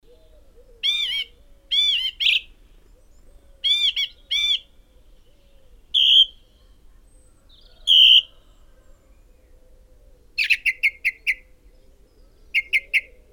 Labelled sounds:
Song Thrush (Turdus philomelos)
- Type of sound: song
- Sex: male
- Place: Ryedale District (near Helperthorpe), North Yorkshire, England, United Kingdom
- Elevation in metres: 80
- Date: 2013-03-14 06:10
- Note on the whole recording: Song thrush singing ... parabolic on tripod ... not filtered ... some traffic noise